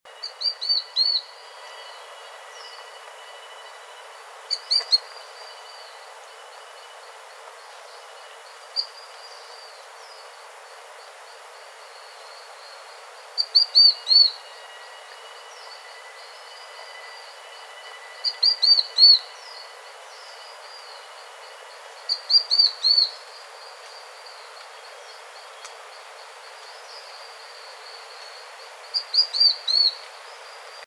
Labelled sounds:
Indochinese Fulvetta (Fulvetta danisi)
- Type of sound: song?
- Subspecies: bidoupensis
- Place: Ngoc Linh Nature Reserve, Đắk Glei District, Kon Tum, Vietnam
- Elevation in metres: 1900
- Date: 2023-03-10 14:00
- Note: In roadside vegetation. Same as XC798568